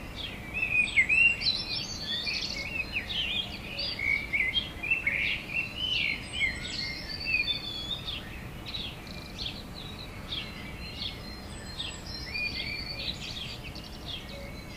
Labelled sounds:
Common Blackbird (Turdus merula)
- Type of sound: song